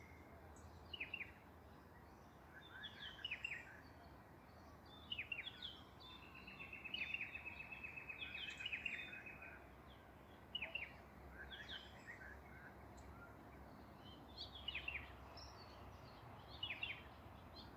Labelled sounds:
Striated Pardalote (Pardalotus striatus)
- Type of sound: song
- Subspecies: melanocephalus
- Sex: male
- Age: adult
- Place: Aspley, Brisbane City, Queensland, Australia
- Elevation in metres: 30
- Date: 2020-05-08 07:57